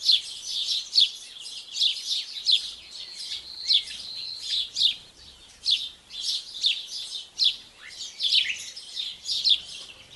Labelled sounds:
House Sparrow (Passer domesticus)